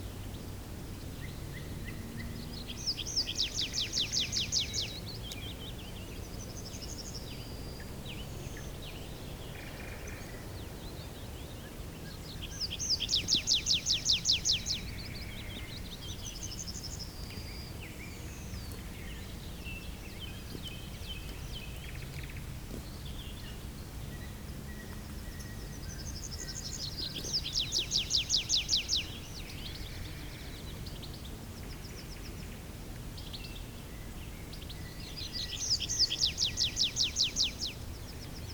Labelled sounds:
Tree Pipit (Anthus trivialis)
- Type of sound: song